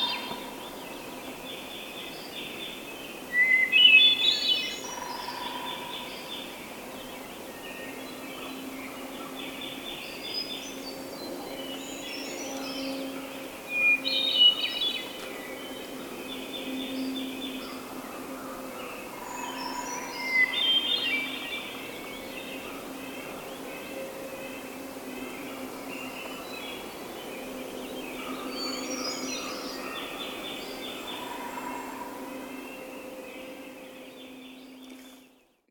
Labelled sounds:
Hermit Thrush (Catharus guttatus)